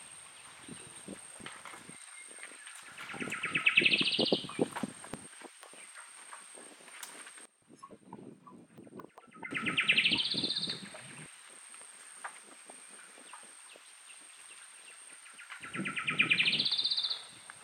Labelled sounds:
Mangrove Whistler (Pachycephala cinerea)
- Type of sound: song
- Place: Sundarbans, South 24 Parganas, West Bengal, India
- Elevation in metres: 0
- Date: 2019-08-11 08:23
- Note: same bird as in XC493697